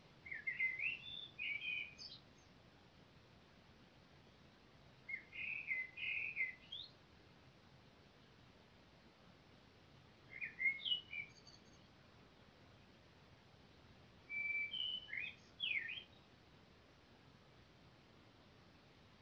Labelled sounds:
Common Blackbird (Turdus merula)
- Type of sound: song
- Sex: male
- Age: adult
- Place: Valdagno, Provincia di Vicenza, Veneto, Italy
- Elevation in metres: 280
- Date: 2020-03-15 06:00